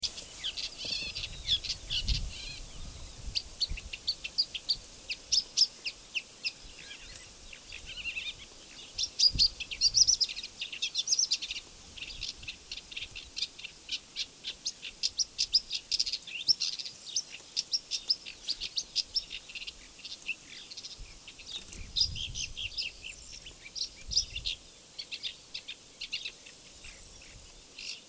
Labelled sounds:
Woodchat Shrike (Lanius senator)
- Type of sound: song
- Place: La Aldea del Obispo, Spain
- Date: 2011-04-27